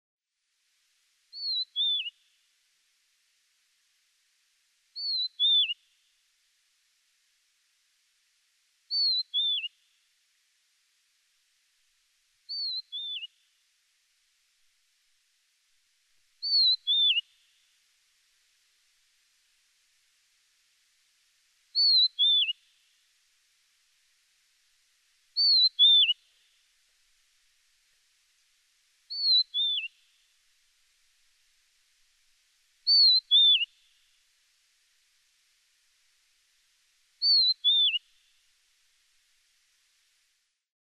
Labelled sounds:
Rufous-naped Lark (Mirafra africana)
- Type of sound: song
- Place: Tamboti Bush Lodge, Dinokeng Game Reserve, Pretoria, South Africa
- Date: 2013-02-01 16:00